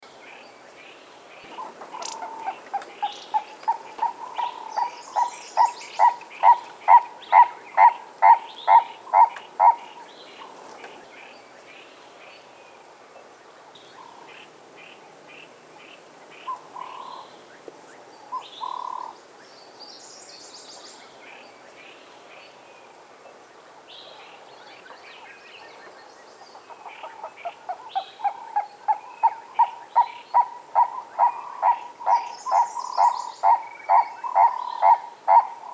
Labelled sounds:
Purple-crested Turaco (Gallirex porphyreolophus)
- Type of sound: song
- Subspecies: porphyreolophus
- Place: Mkhuze Game Reserve, Kwazulu-Natal, South Africa
- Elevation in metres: 120
- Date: 2019-11-05 15:33